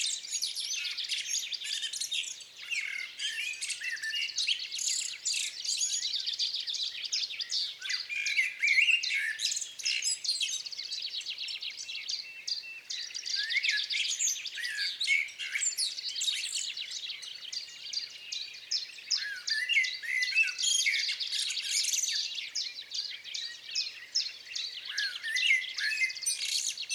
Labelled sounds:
Common Blackbird (Turdus merula)
- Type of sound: song